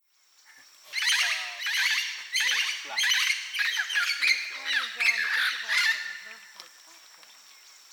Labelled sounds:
Red-lored Amazon (Amazona autumnalis)
- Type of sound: call, flight call
- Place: Gran Plaza (near Tikal), Petén, Guatemala
- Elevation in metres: 300
- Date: 2017-12-05 07:51
- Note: A pair of Red-lored Parrots flushing. These are probably not the same birds as in 395649